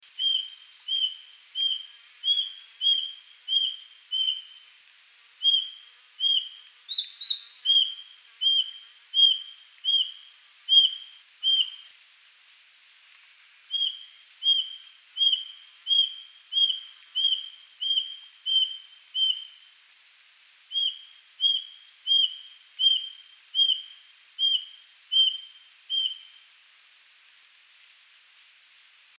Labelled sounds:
Iringa Akalat (Sheppardia lowei)
- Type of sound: call
- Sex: female, male
- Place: Uruti, Udzungwa Mts., Tanzania
- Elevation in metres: 1600
- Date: 2017-10-04 14:01